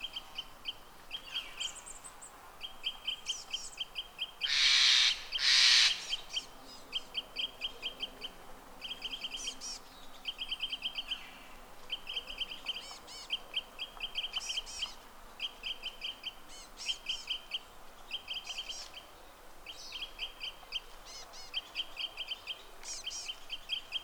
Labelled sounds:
Steller's Jay (Cyanocitta stelleri)
- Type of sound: call